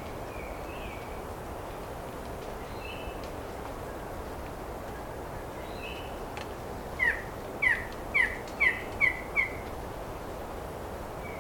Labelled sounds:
Uniform Antshrike (Thamnophilus unicolor)